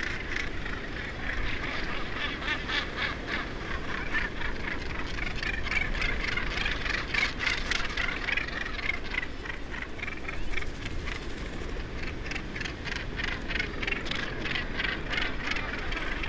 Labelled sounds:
Northern Gannet (Morus bassanus)